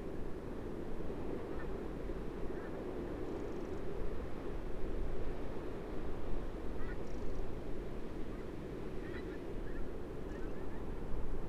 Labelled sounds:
Pink-footed Goose (Anser brachyrhynchus)
- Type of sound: flight call